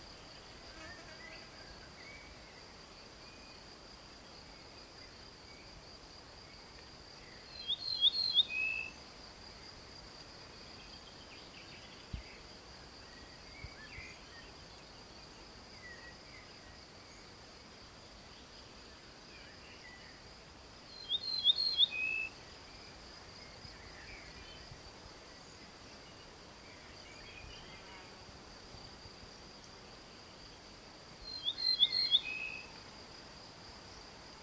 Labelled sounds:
Ortolan Bunting (Emberiza hortulana)
- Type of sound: song